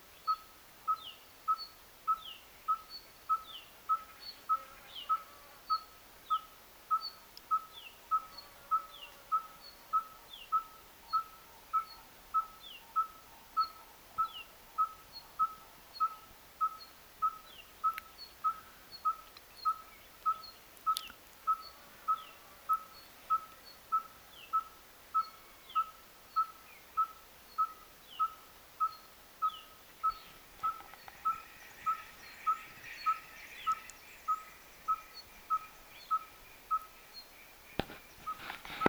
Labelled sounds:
Yellow-fronted Tinkerbird (Pogoniulus chrysoconus)
- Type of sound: call